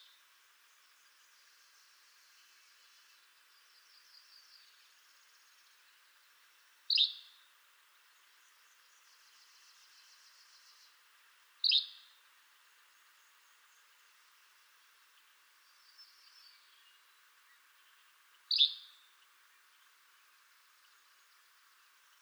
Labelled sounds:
Yellow-bellied Flycatcher (Empidonax flaviventris)
- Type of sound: song